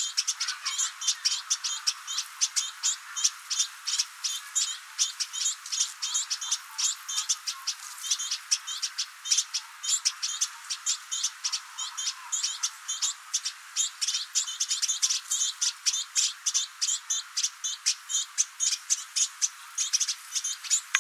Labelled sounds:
Red-billed Firefinch (Lagonosticta senegala)